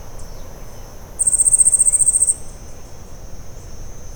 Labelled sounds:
Yellow-faced Grassquit (Tiaris olivaceus)
- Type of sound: song
- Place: El Valle de Antón, Coclé Province, Panama
- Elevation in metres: 600
- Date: 2018-08-31 17:44